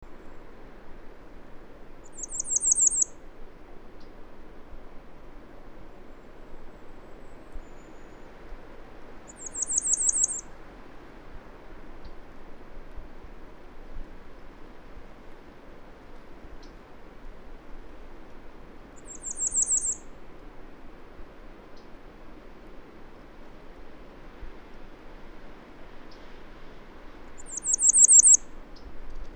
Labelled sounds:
Bay-breasted Warbler (Setophaga castanea)
- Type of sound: song
- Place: Lac-Pikauba (near SAINT-URBAIN-DE-CHARLEVOIX), Charlevoix Regional County Municipality, Quebec, Canada
- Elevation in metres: 750
- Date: 2008-06-12 17:30